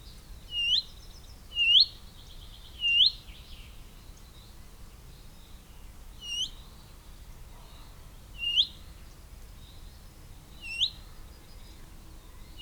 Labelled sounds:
Willow Warbler (Phylloscopus trochilus)
- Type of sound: call